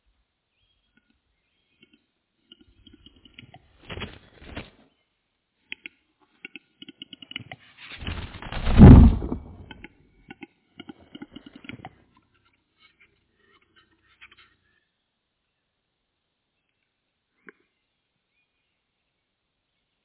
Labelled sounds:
Western Capercaillie (Tetrao urogallus)
- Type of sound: song